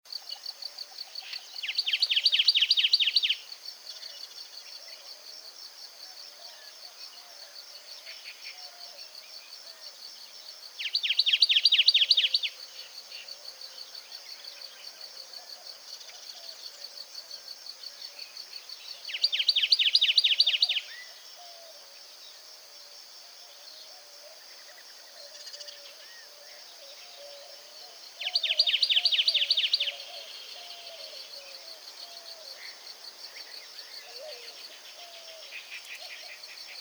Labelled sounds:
Canyon Towhee (Melozone fusca)
- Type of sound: song
- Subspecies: mesoleuca
- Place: San Bernardino National Wildlife Refuge, Cochise County, Arizona, United States
- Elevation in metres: 1100
- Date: 2010-07-17 07:00